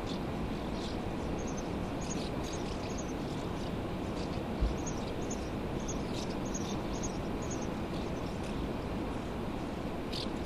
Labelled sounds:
Common House Martin (Delichon urbicum)